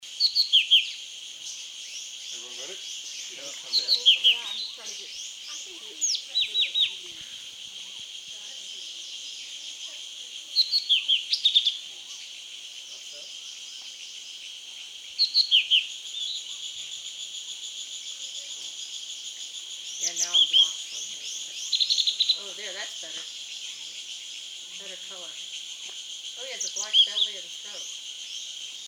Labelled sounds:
Yellow-cheeked Tit (Machlolophus spilonotus)
- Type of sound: song
- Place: Baihualing, Gaoligong Shan, Yunnan, China
- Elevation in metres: 2000
- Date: 2008-05-23 13:55